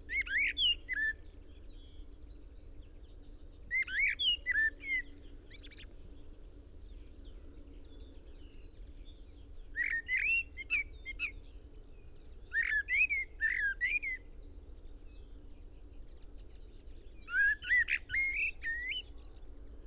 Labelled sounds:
Common Blackbird (Turdus merula)
- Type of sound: song